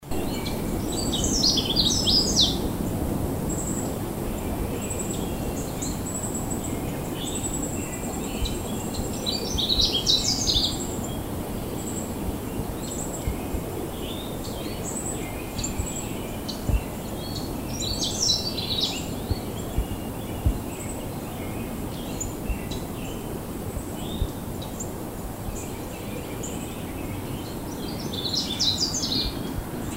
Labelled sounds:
Canada Warbler (Cardellina canadensis)
- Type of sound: call, song
- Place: Cherohala Skyway, Monroe County, Tennessee, United States
- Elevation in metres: 1200
- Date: 2009-05-15